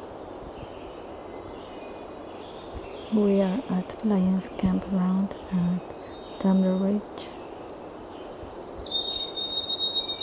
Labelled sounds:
White-throated Sparrow (Zonotrichia albicollis)
- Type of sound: song